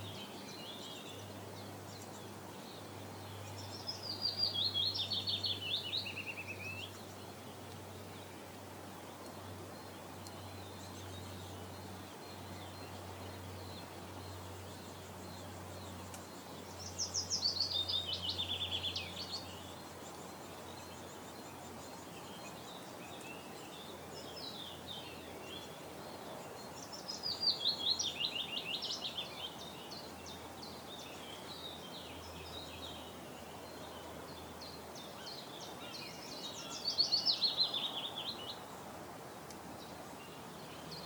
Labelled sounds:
Willow Warbler (Phylloscopus trochilus)
- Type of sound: song